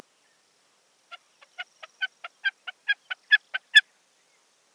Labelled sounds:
Common Snipe (Gallinago gallinago)
- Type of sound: call
- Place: Lawki Swamp, Biebrza NP, Gm. Trzcianne, moniecki, podlaskie, Poland
- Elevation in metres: 100
- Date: 2020-05-20 02:40
- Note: automatic recorder; song?